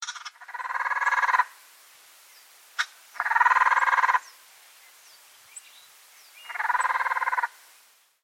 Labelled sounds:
Green Wood Hoopoe (Phoeniculus purpureus)
- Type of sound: call
- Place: Port Alfred, Eastern Cape, South Africa
- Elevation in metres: 0
- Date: 2016-07-07 11:07
- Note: Single bird giving what is presumed a warning (?) call